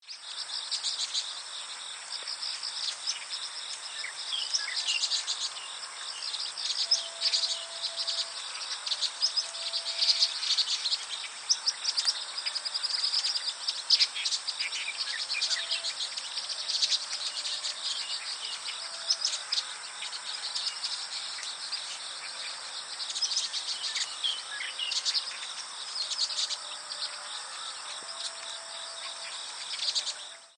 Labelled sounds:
Vinous-throated Parrotbill (Sinosuthora webbiana)
- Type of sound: call
- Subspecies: webbiana
- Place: Yancheng Shi, Jiangsu Sheng, China
- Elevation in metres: 0
- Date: 2019-09-29 08:00